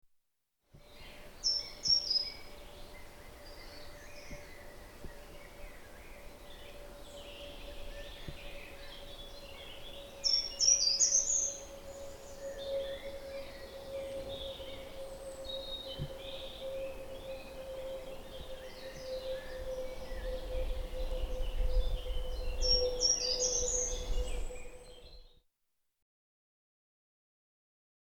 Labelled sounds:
Short-toed Treecreeper (Certhia brachydactyla)
- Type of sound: song
- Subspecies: megarhynchos
- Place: Dune reserve near Castricum, Noord-Holland, Netherlands
- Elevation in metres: 0
- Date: 2002-05-31 09:00